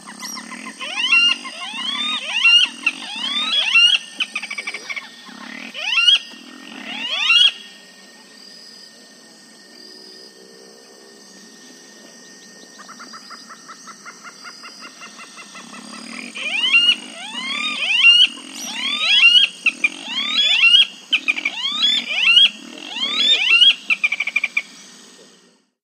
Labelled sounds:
Blackish Rail (Pardirallus nigricans)
- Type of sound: song
- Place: Reserva Ecológica de Guapi Açu (REGUA), RJ, Brazil
- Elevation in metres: 30
- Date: 2015-08-29 17:30